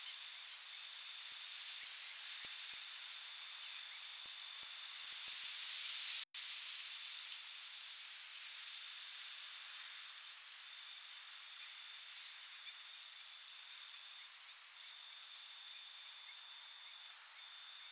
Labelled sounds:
Great Green Bush-cricket (Tettigonia viridissima)
- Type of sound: calling song
- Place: Hyères, Var, Provence-Alpes-Côte d'Azur, France
- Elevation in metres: 0
- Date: 2017-06-23 21:00